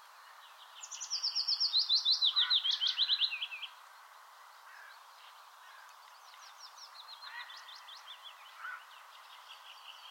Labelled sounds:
Willow Warbler (Phylloscopus trochilus)
- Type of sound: song